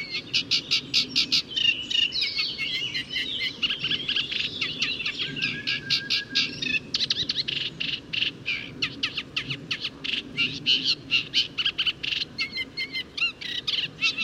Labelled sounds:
Eurasian Reed Warbler (Acrocephalus scirpaceus)
- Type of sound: song